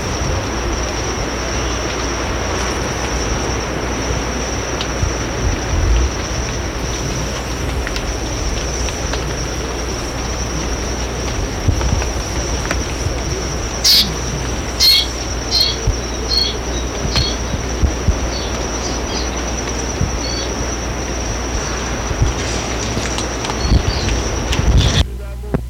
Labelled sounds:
Grey-brown White-eye (Zosterops ponapensis)
- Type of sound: call